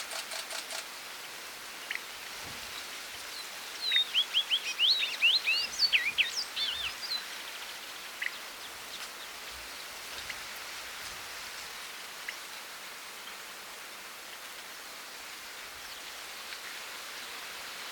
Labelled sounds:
Great-billed Seed Finch (Sporophila maximiliani)
- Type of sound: song
- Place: Beni Department, Bolivia
- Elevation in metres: 160
- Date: 2022-01-22 11:13